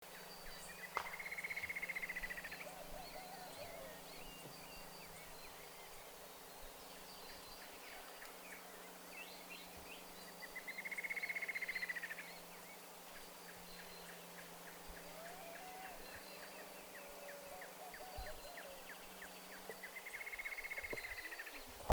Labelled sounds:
Bahia Antwren (Herpsilochmus pileatus)
- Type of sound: song
- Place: Conde, State of Bahia, Brazil
- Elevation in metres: 100
- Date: 2014-02-01 06:00
- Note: FCF745 - Fonoteca Casa da Floresta